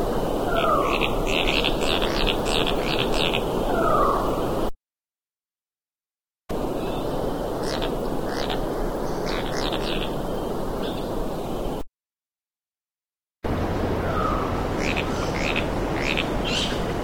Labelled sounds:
Black-tailed Tityra (Tityra cayana)